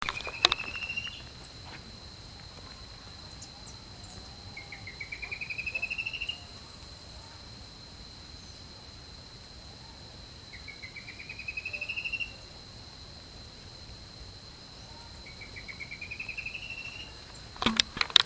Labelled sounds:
Trilling Gnatwren (Ramphocaenus melanurus)
- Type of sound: song
- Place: Cali, Valle del Cauca, Colombia
- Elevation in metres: 2000
- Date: 2017-06-04 08:30